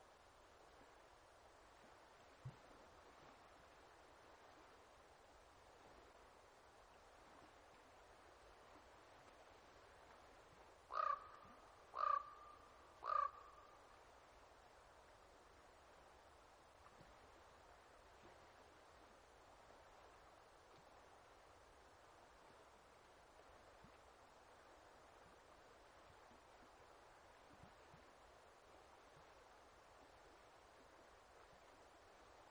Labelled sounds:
Northern Raven (Corvus corax)
- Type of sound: call